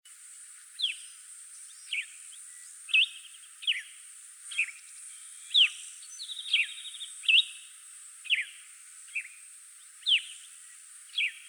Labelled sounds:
Grey Vireo (Vireo vicinior)
- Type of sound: song
- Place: Los Manzanos, Sierra San Pedro Martir, Baja California, Mexico
- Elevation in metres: 1500
- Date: 2001-06-14 15:40
- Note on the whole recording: 1st recording of this individual (of four)